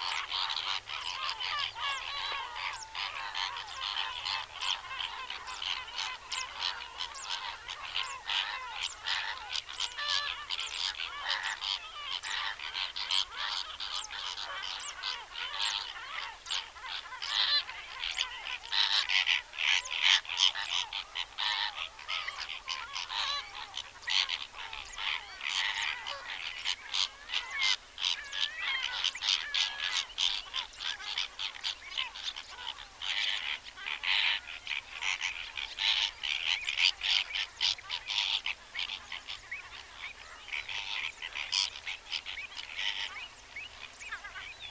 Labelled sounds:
Greater Flamingo (Phoenicopterus roseus)
- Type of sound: call